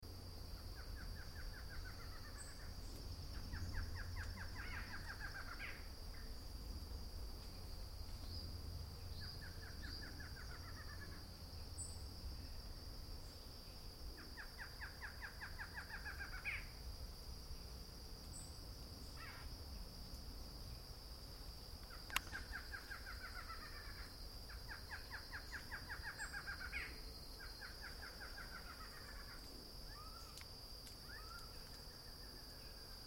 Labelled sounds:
Barred Antshrike (Thamnophilus doliatus)
- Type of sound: song
- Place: São Sebastião da Grama, São Paulo, Brazil
- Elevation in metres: 1200
- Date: 2014-01-26 10:00